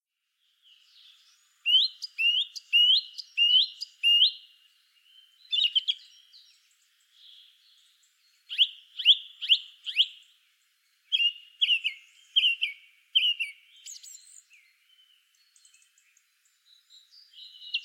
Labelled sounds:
Song Thrush (Turdus philomelos)
- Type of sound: song
- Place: Riesewohld, Dithmarschen, Schleswig-Holstein, Germany
- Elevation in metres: 23
- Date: 2011-03-22
- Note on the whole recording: In mixed forest. Recording lasts 17 min. Same as XC94828